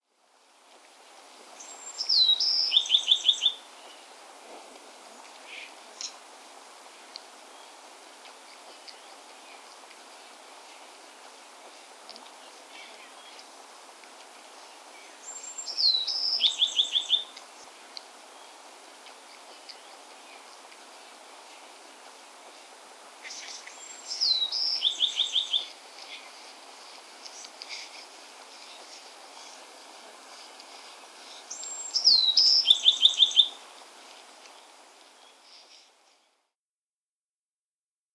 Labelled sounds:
Bewick's Wren (Thryomanes bewickii)
- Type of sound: song
- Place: Sawyer Camp Trail, San Mateo County, California, United States
- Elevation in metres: 100
- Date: 1995-06-01